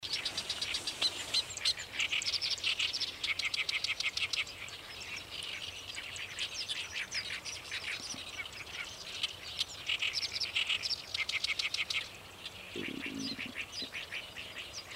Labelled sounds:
Oriental Reed Warbler (Acrocephalus orientalis)
- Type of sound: song
- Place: Isahaya, Nagasaki Prefecture, Japan
- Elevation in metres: 0
- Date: 2013-05-12 06:17
- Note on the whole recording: This is an unmodified audio track from a video taken with a Canon EOS 1D-X using its internal microphone. Although it was directed at one Oriental Reed Warbler singing, you can hear many others singing in the surrounding area. Zitting Cisticola were also singing, and Large-billed Crows are nesting nearby. There is also the faint sound of a bittern calling, probably a Eurasian Bittern. There is also very faint traffic noise from a road nearby. The bird was singing from a reed stalk just above the tops of most of the surrounding reeds and just next to a small inlet